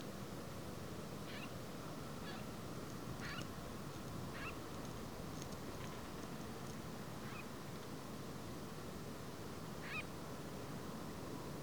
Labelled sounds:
Common Snipe (Gallinago gallinago)
- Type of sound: nocturnal flight call
- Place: Hachmühlen, Niedersachsen, Germany
- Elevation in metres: 110
- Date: 2021-03-21 02:15